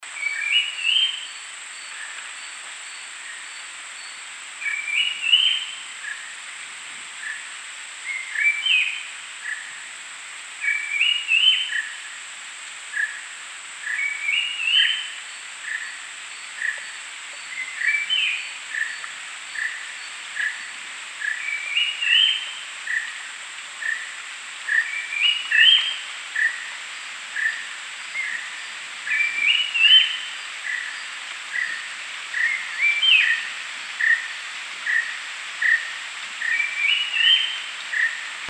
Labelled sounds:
White-chested Babbler (Pellorneum rostratum)
- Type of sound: song
- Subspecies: macropterum
- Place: Tenegang tributary, Lower Kinabatangan River, Sabah, Borneo, Malaysia
- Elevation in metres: 10
- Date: 2019-03-13 16:45